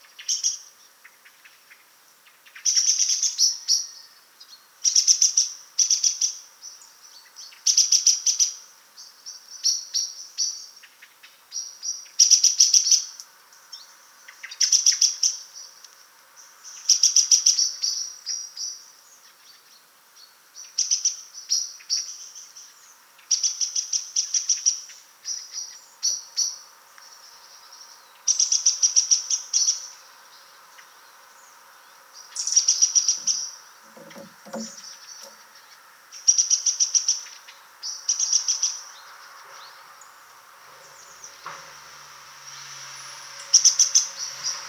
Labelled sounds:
Song Thrush (Turdus philomelos)
- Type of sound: alarm call
- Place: Ushant Airport (near Ushant), Finistere, Brittany, France
- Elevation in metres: 40
- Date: 2021-11-09 09:00